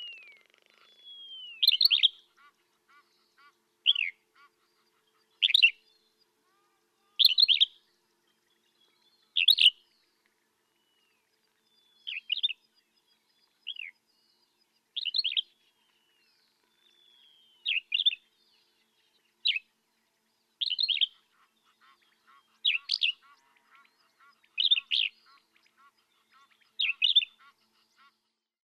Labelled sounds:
Cape Clapper Lark (Mirafra apiata)
- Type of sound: song